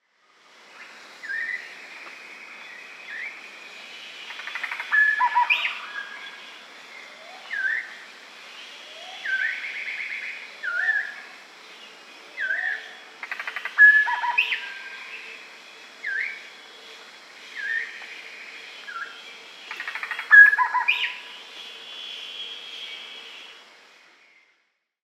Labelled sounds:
Bower's Shrikethrush (Colluricincla boweri)
- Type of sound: song
- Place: Mt Lewis, Atherton Tableland, Qld, Australia
- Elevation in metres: 1000
- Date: 2017-01-19 10:00